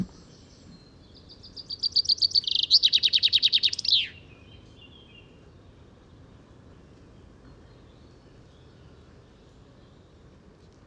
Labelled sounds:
Common Chaffinch (Fringilla coelebs)
- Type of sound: song
- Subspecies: gengleri
- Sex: male
- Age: adult
- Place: Forest of Dean District (near Parkend), Gloucestershire, England, United Kingdom
- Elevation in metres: 110
- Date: 2024-04-20 10:58